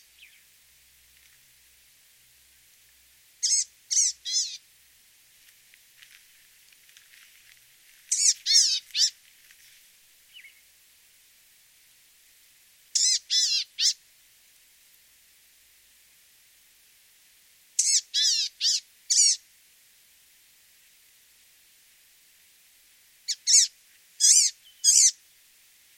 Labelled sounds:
Blue-grey Gnatcatcher (Polioptila caerulea)
- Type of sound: song